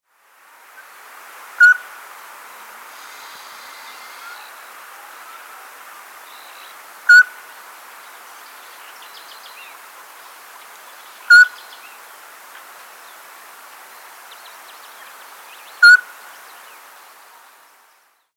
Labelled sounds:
Moustached Turca (Pteroptochos megapodius)
- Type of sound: call
- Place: Farallones, Region Metropolitana, Chile
- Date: 2003-10-14